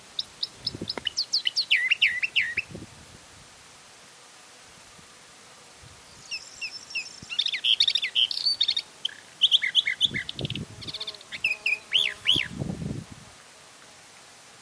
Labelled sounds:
Eastern Orphean Warbler (Curruca crassirostris)
- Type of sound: song
- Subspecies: crassirostris
- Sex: male
- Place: Dalyan Gölü, Karacabey, Bursa, Turkey
- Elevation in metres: 0
- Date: 2016-06-05 09:30